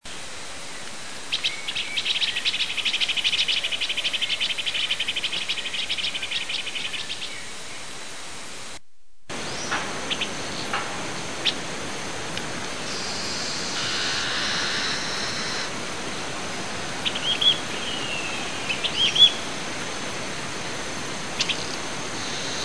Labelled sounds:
Forbes's Blackbird (Anumara forbesi)
- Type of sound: call, song
- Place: Mata do Estado, São Vicente Férrer, Pernambuco, Brazil
- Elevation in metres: 400
- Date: 2005-01-08 16:00
- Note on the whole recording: flock of about 20 individuals, in open area, at the edge of an Atlantic Forest fragment